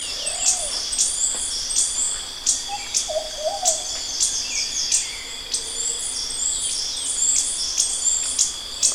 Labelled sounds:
Grey-throated Warbler (Myiothlypis cinereicollis)
- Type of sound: call
- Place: Finca Monteverde at Olinda II, Merida, Venezuela
- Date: 2000-07-26 07:00
- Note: ID certainty 100%. (Archiv. tape 112 side B track 11 seq. A)